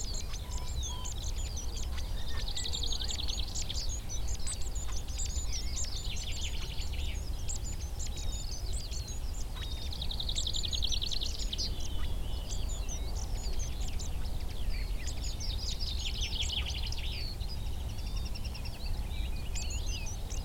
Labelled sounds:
Long-tailed Tit (Aegithalos caudatus)